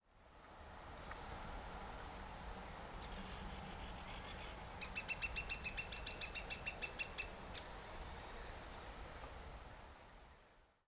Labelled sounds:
Lesser Spotted Woodpecker (Dryobates minor)
- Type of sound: call
- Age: adult
- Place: Vega de Toledo (near Polán), Toledo, Castilla-La Mancha, Spain
- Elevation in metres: 420
- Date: 2021-01-19 13:30
- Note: Bird feeding on the trunks of a Ulmus minor. The habitat are Ulmus minor forest, near a riverbank of Tajo river